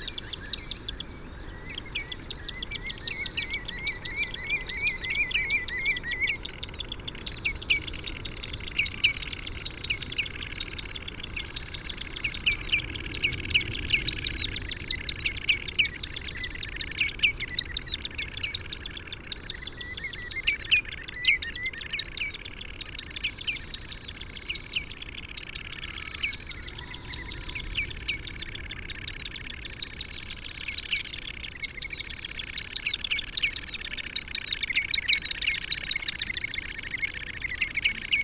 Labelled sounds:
Common Sandpiper (Actitis hypoleucos)